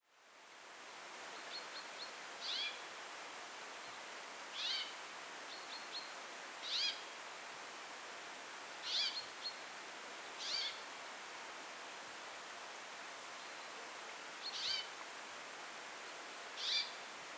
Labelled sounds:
Brambling (Fringilla montifringilla)
- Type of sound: call
- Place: Gemeinde Bürserberg (near Bürserberg), Bludenz District, Vorarlberg, Austria
- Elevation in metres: 1500
- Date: 2022-11-03 10:45